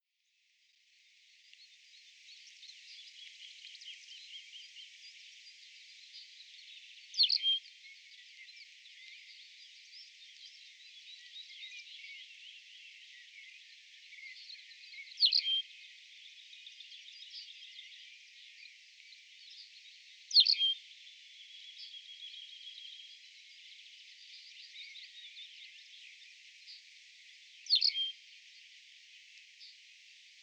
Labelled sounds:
Tawny Pipit (Anthus campestris)
- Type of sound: song
- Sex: male
- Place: Kuršių Nerija National Park, Neringos savivaldybė, Klaipėda County, Lithuania
- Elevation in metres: 0
- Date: 2017-06-06 20:00
- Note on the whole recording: High and low pass filter, noise reduction